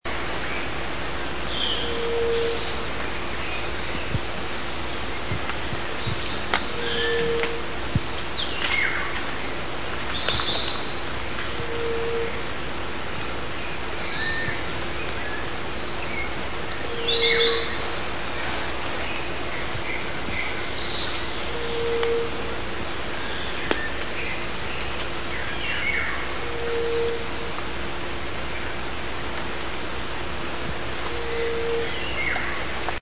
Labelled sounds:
Grey-fronted Dove (Leptotila rufaxilla)
- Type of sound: song
- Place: Brazil Serra de Baturité, Ceará, Brazil
- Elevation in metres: 700
- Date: 2006-01-21 07:00